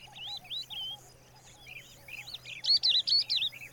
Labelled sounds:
Crested Lark (Galerida cristata)
- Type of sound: song
- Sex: male
- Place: Kataba1 (near Guirio), Bignona, Région de Ziguinchor, Senegal
- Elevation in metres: 0
- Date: 2023-12-11 11:00